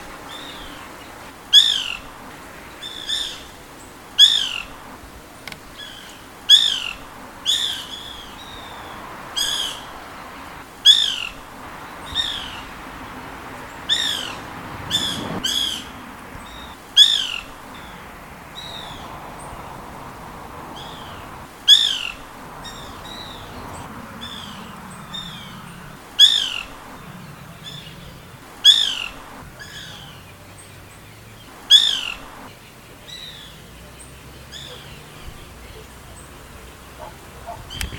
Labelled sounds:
White Woodpecker (Melanerpes candidus)
- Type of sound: song
- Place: Agronomia UFGO - Rio Meia Ponte/Córrego Samambaia., Brazil
- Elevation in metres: 800
- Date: 0209-06-27 04:00